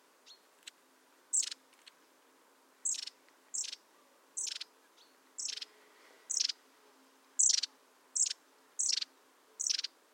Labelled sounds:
Long-tailed Tit (Aegithalos caudatus)
- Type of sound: call
- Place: Verona, Verona, Veneto, Italy
- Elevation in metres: 320
- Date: 2015-02-28 10:30